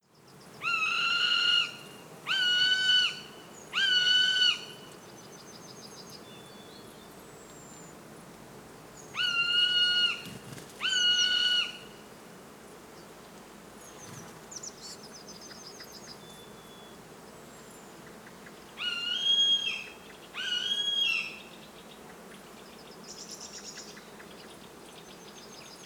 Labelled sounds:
Common Buzzard (Buteo buteo)
- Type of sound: begging call
- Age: juvenile
- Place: Mélagues, Aveyron, Occitanie, France
- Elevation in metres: 900
- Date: 2020-07-19 07:20
- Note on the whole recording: Same bird as XC579720, XC579874, XC579877 and XC579895